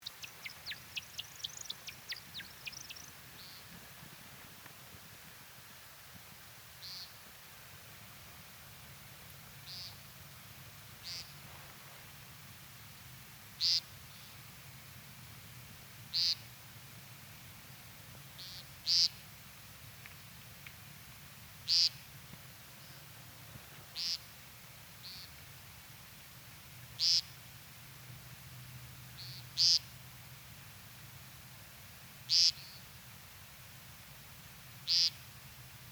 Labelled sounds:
American Woodcock (Scolopax minor)
- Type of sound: call
- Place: Tama (near Burlington), Des Moines, Iowa, United States
- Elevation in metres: 220
- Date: 2020-03-02 18:30
- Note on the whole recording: About 30m away in tall grass prairie. The beginning of recording is the very end of the display, just as the bird is coming in to land, the rest is two birds calling back and forth and then the near bird taking off for another display at the end